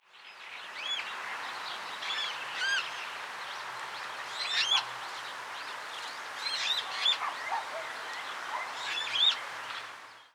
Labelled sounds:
Eurasian Coot (Fulica atra)
- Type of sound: begging call, call, calls of hatchlings
- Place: Tychy, Tychy, śląskie, Poland
- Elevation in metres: 260
- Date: 2019-05-06 14:07